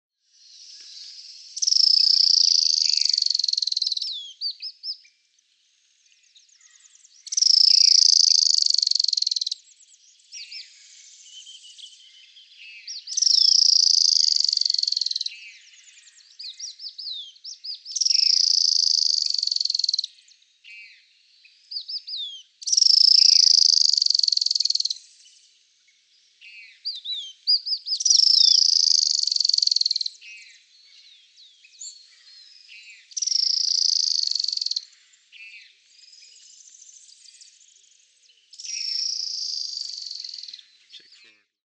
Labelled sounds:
Short-billed Canastero (Asthenes baeri)